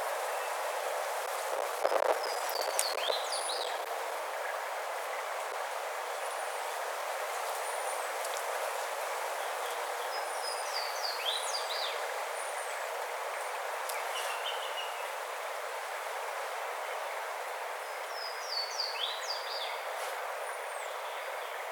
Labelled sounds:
Swainson's Warbler (Limnothlypis swainsonii)
- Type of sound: song